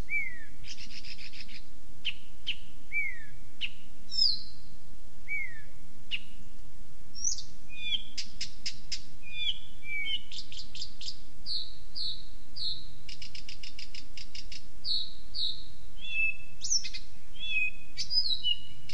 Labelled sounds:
Blyth's Reed Warbler (Acrocephalus dumetorum)
- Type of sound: song